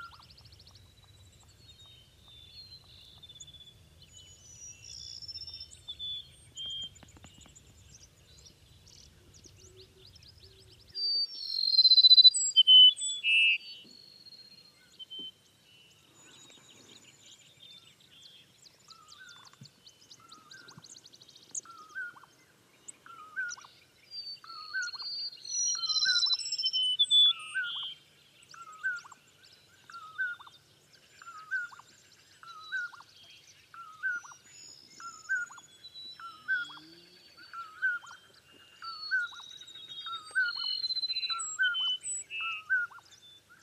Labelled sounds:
Common Poorwill (Phalaenoptilus nuttallii)
- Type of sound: song